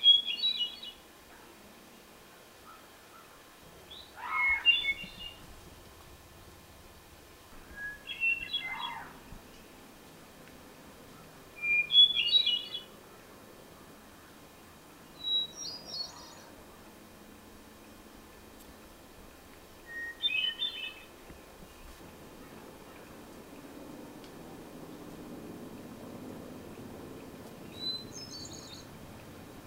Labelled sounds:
Hermit Thrush (Catharus guttatus)
- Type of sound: song